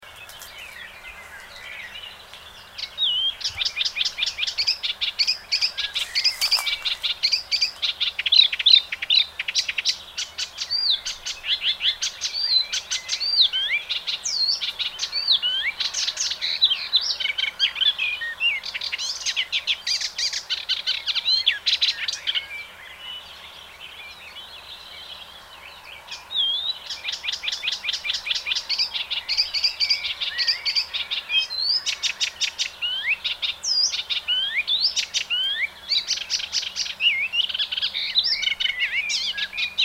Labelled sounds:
Icterine Warbler (Hippolais icterina)
- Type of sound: song
- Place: Riedspitze, Sandhofen, Mannheim, Karlsruhe, Baden-Württemberg, Germany
- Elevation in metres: 90
- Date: 2017-06-15 10:38
- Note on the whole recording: Bird singing from top strata of a tree (approx 4,5m high). Warm and sunny day with no clouds and very low winds. Bird obviously paired and in breeding habitat. Both Partners present. Recording Equipment: Sennheiser ME 67, Sounddevices 702